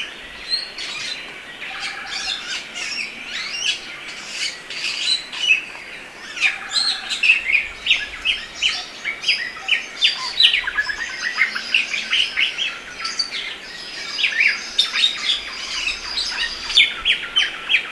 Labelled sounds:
Bare-throated Whistler (Pachycephala nudigula)
- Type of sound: song
- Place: Golo Lusang, Flores, Indonesia
- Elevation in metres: 1100
- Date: 2015-06-23 16:00